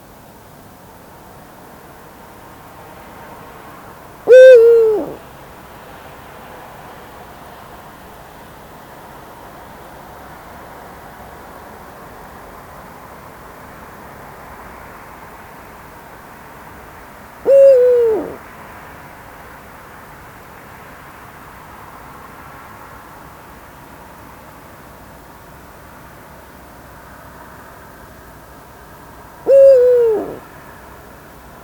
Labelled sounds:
Eurasian Eagle-Owl (Bubo bubo)
- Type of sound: song